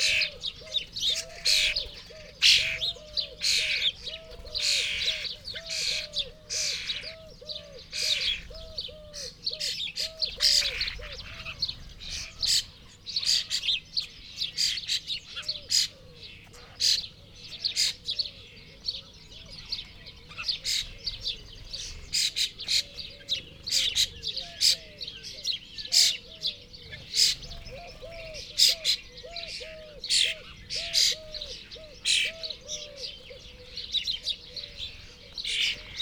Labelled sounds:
Common Starling (Sturnus vulgaris)